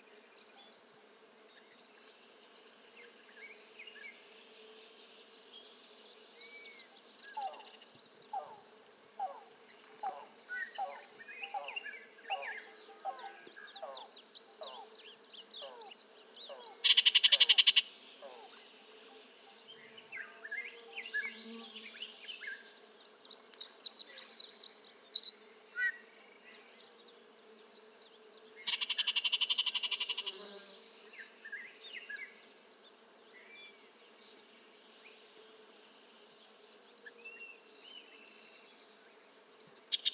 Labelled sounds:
Yellow-billed Cuckoo (Coccyzus americanus)
- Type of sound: song